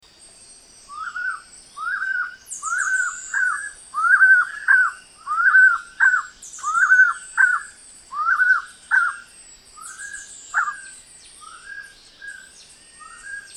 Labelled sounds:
Collared Puffbird (Bucco capensis)
- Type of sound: song
- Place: Rio Bigal Biological Reserve, Orellana, Ecuador
- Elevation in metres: 950
- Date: 2013-01-10 05:50
- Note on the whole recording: song at dawn from a pair of birds. They were initially hear in the distance and called in; in this cut they are singing from most of the way up tall foothill forest